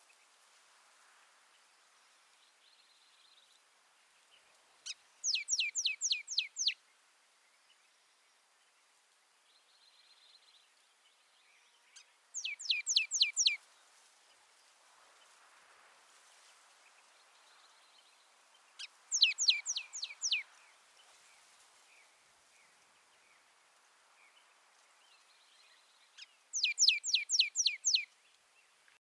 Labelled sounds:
Canyon Towhee (Melozone fusca)
- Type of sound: song